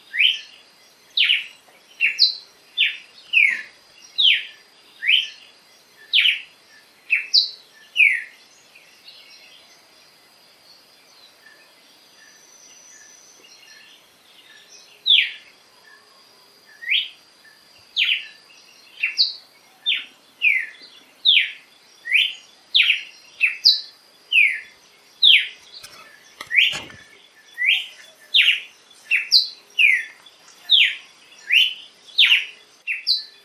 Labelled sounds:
Red-cowled Cardinal (Paroaria dominicana)
- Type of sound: song
- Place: Sítio Pau Preto, Potengi-CE, Ceará, Brazil
- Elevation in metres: 550
- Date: 2019-01-07 5:25